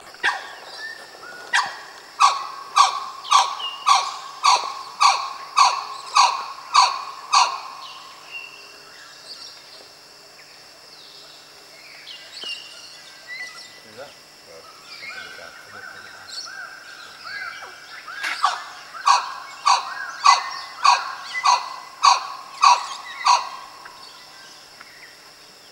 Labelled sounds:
Blue-winged Kookaburra (Dacelo leachii)
- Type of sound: song
- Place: Varirata National Park, National Capital District, Papua New Guinea
- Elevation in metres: 800
- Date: 2008-09-04 06:55